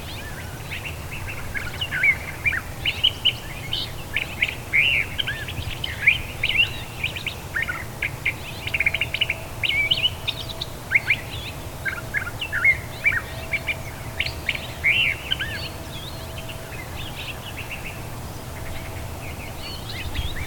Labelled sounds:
Curve-billed Thrasher (Toxostoma curvirostre)
- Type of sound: song